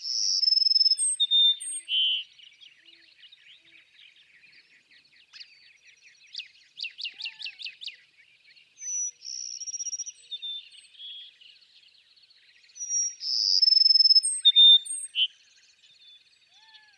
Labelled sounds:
Cassin's Sparrow (Peucaea cassinii)
- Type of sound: dawn song